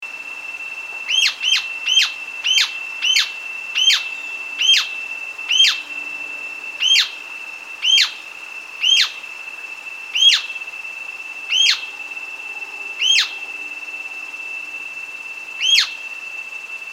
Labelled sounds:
Rufous-tailed Jacamar (Galbula ruficauda)
- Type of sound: song
- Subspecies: melanogenia
- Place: La Selva biological station, Heredia, Costa Rica
- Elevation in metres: 60
- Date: 2019-01-31